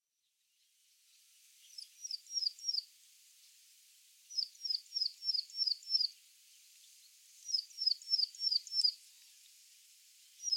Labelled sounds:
River Prinia (Prinia fluviatilis)
- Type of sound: song
- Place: Saint-Louis, Saint-Louis, Senegal
- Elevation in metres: 0
- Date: 2014-02-24 11:00
- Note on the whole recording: Location approx. lost GPS + hard to find on google earth but right general area